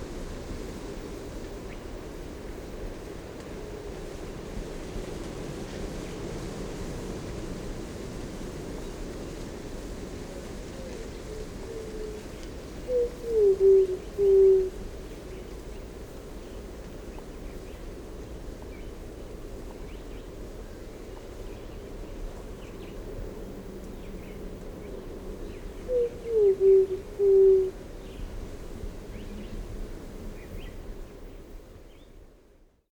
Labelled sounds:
Caribbean Dove (Leptotila jamaicensis)
- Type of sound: song